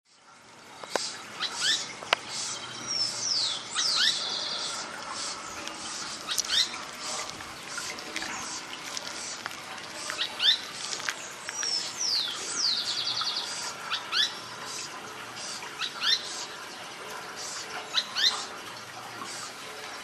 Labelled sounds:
Azara's Spinetail (Synallaxis azarae)
- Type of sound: song
- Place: El Chaco, Napo, Ecuador
- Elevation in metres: 1600
- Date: 2019-09-01 08:00